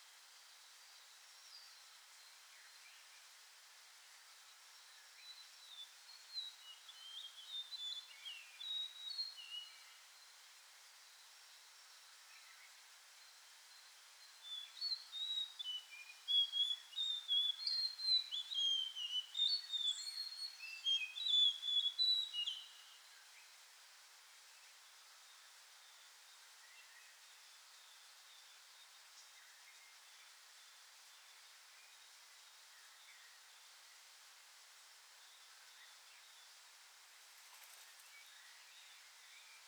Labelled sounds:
Blue Whistling Thrush (Myophonus caeruleus)
- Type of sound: song